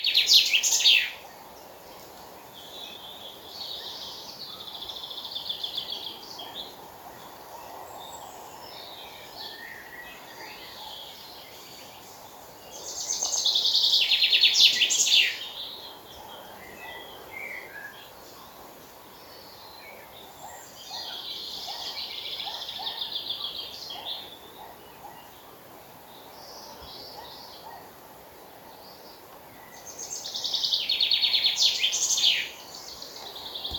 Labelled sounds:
Common Chaffinch (Fringilla coelebs)
- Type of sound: song
- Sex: male
- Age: adult
- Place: Montagne aux buis, Nismes, Belgium
- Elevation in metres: 240
- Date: 2022-05-26